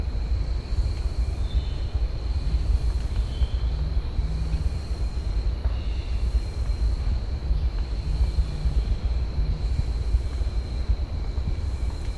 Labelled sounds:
Helmeted Curassow (Pauxi pauxi)
- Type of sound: song
- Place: Yacambu NP, Lara, Venezuela
- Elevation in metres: 1300
- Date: 1997-03-08 10:00
- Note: ID certainty 100%. (Archiv. tape 54 side B track 7 seq. A)